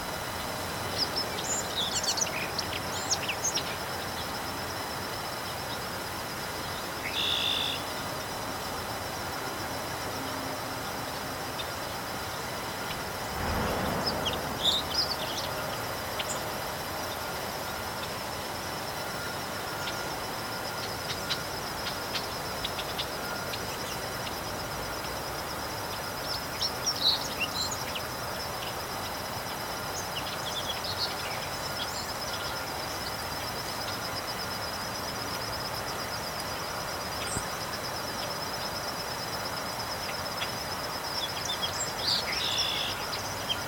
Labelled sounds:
House Finch (Haemorhous mexicanus)
- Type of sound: song
- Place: Ernest Oros Nature Preserve, Avenel, New Jersey, United States
- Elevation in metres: 0
- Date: 2020-10-10 07:30